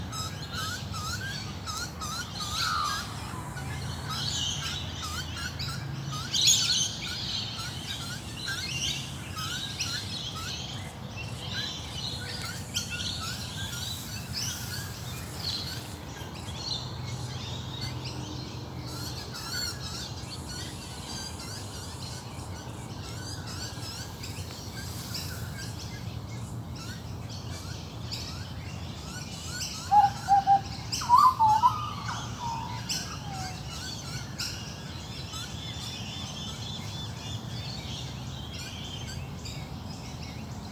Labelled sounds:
Grey Butcherbird (Cracticus torquatus)
- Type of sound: begging call
- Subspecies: torquatus
- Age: juvenile
- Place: Aspley, Brisbane City, Queensland, Australia
- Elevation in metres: 30
- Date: 2020-11-02 05:39